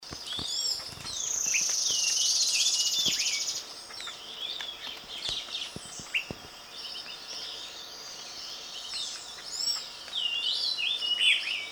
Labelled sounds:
Yellow-winged Tanager (Thraupis abbas)
- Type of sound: call, song
- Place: Cockscomb Basin Jaguar Preserve, Dangriga Prov., Belize
- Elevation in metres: 70
- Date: 1994-03-13
- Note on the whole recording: Natural vocalizations at dawn